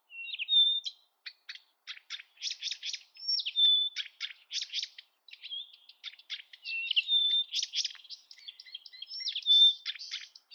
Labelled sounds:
Blyth's Reed Warbler (Acrocephalus dumetorum)
- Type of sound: song